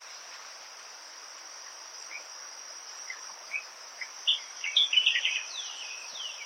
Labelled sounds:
Gray's Grasshopper Warbler (Helopsaltes fasciolatus)
- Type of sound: song
- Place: Buru, Indonesia
- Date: 1999-01-01
- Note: Previously published on AVoCet as AV4232. Certainty: seen; matches XC 40130. ID determined by: 100%. GPS: known to be from Mada area. Habitat: in scrub. noise reduction